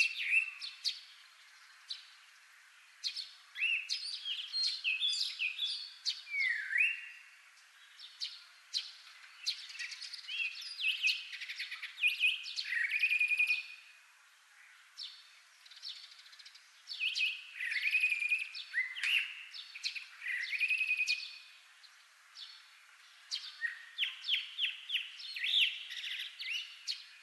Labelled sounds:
Eurasian Tree Sparrow (Passer montanus)